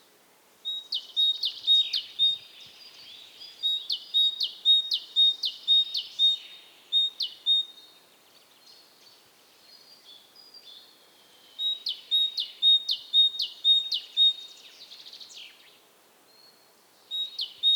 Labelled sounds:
Great Tit (Parus major)
- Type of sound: song